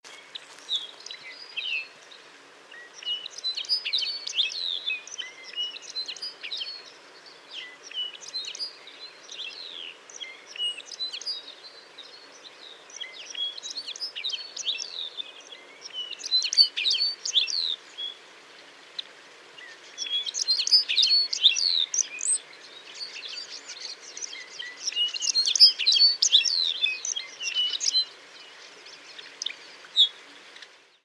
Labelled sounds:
Lapland Longspur (Calcarius lapponicus)
- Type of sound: call, song
- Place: Lierne, Trøndelag, Norway
- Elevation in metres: 340
- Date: 2020-05-20 19:10